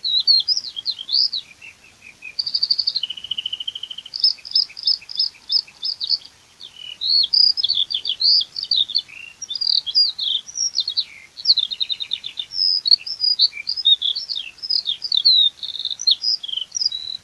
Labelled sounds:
Eurasian Skylark (Alauda arvensis)
- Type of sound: song